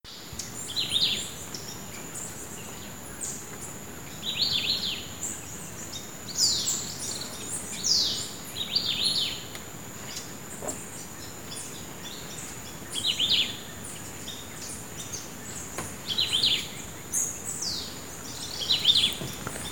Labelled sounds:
Dusky-capped Greenlet (Pachysylvia hypoxantha)
- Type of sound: song
- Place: Reserva Natural La Isla Escondida, Orito, Putumayo, Colombia
- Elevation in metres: 850
- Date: 2019-05-02 10:43